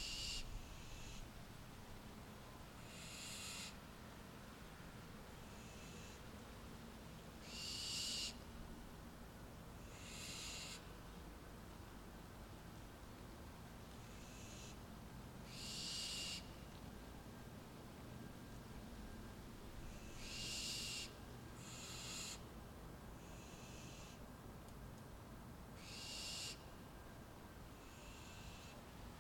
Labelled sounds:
Western Barn Owl (Tyto alba)
- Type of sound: begging call